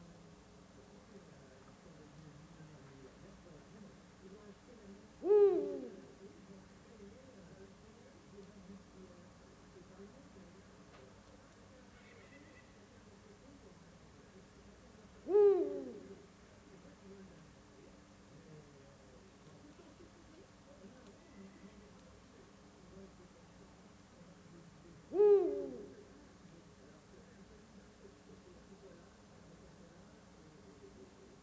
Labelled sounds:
Eurasian Eagle-Owl (Bubo bubo)
- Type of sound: song